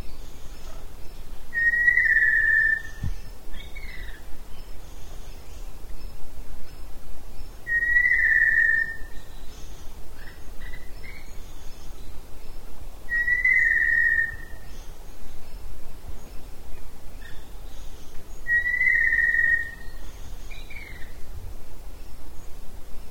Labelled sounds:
Little Tinamou (Crypturellus soui)
- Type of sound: song